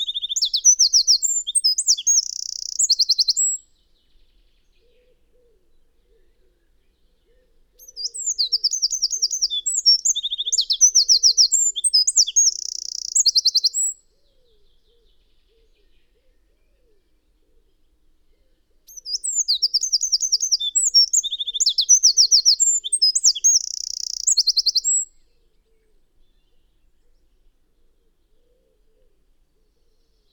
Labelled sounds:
Eurasian Wren (Troglodytes troglodytes)
- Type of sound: song